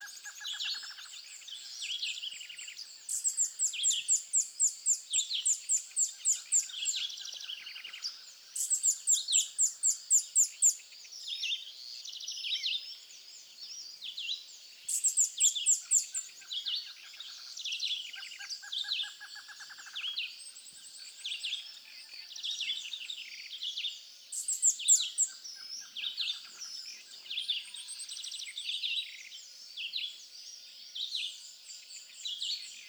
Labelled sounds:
White-chinned Sapphire (Chlorestes cyanus)
- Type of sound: song
- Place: Serra Castelhana, Saquarema, Rio de Janeiro, Brazil
- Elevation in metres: 70
- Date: 2010-11-02 06:07